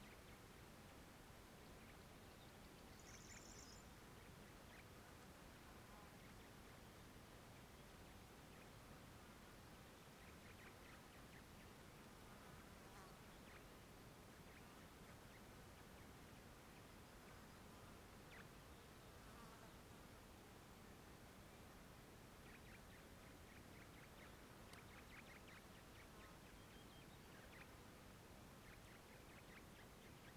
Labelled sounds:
Corn Bunting (Emberiza calandra)
- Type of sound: song